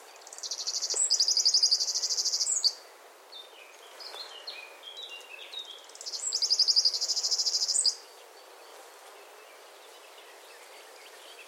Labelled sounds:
River Warbler (Locustella fluviatilis)
- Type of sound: song